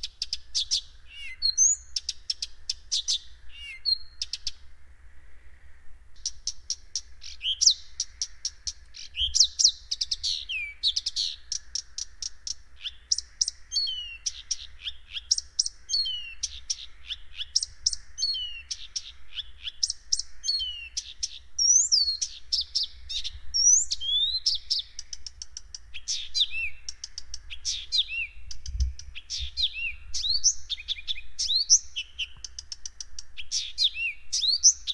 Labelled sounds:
Blyth's Reed Warbler (Acrocephalus dumetorum)